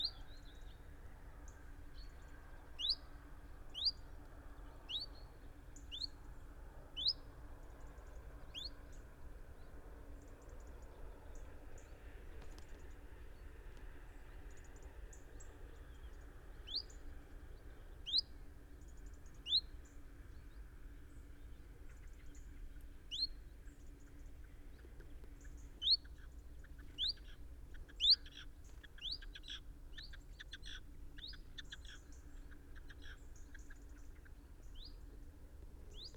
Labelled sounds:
Common Chiffchaff (Phylloscopus collybita)
- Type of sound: call
- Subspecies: collybita
- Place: Ryedale District, (near Helperthorpe), North Yorkshire, England, United Kingdom
- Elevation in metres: 80
- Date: 2019-09-30 08:18
- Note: Chiffchaff call ... parabolic ... not filtered ... background noise